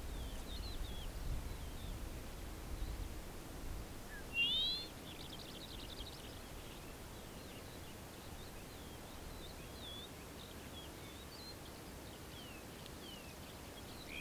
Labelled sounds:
Dupont's Lark (Chersophilus duponti)
- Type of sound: song